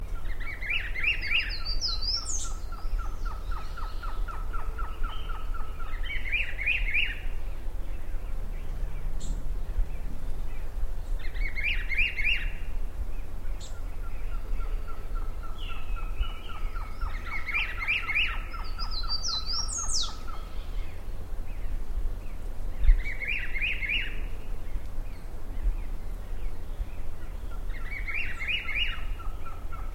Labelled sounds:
Rufous-browed Peppershrike (Cyclarhis gujanensis)
- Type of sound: song
- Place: Estação Ecológica Mata Preta, Abelardo Luz, Santa Catarina, Brazil
- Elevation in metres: 900
- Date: 2013-10-28 09:30